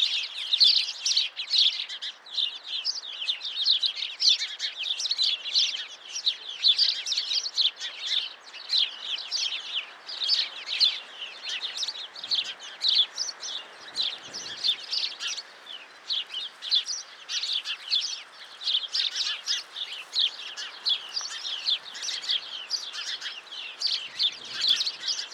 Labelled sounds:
Italian Sparrow (Passer italiae)